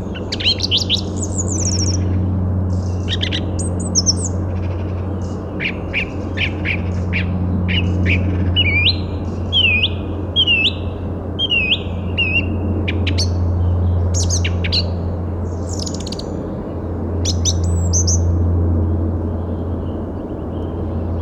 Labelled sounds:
Song Thrush (Turdus philomelos)